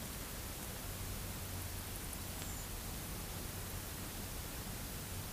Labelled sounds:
Redwing (Turdus iliacus)
- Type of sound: call, flight call, nocturnal flight call
- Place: Filey, North Yorkshire, England, United Kingdom
- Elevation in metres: 50
- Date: 2023-06-11 22:41